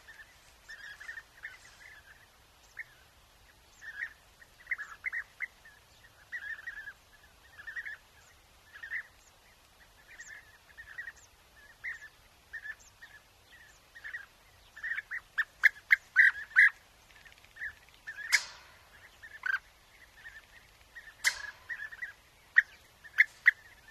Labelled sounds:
European Bee-eater (Merops apiaster)